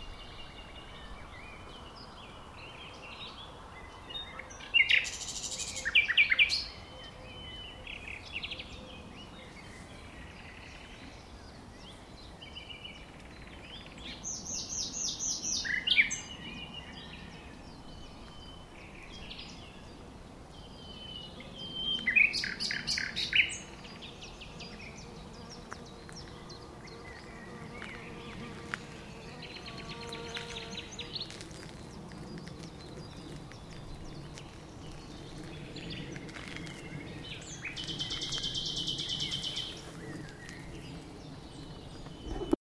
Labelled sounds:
Common Nightingale (Luscinia megarhynchos)
- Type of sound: song